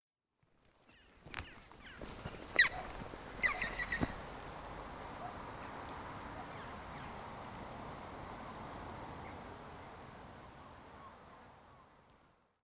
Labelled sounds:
European Green Woodpecker (Picus viridis)
- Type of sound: alarm call, flight call
- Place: Isle of Wight (near Ventnor), Isle of Wight, England, United Kingdom
- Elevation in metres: 130
- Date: 2020-07-16 08:51